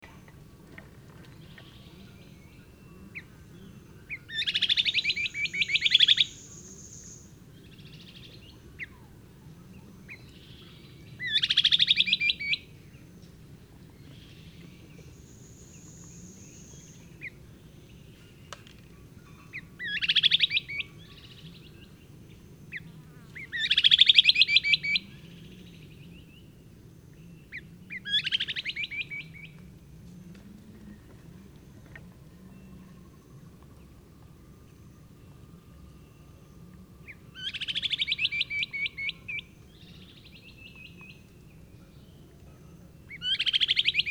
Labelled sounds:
Common Woodshrike (Tephrodornis pondicerianus)
- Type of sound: song
- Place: Yok Don National Park, Đắk Lắk, Vietnam
- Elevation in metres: 190
- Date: 2017-02-10 08:18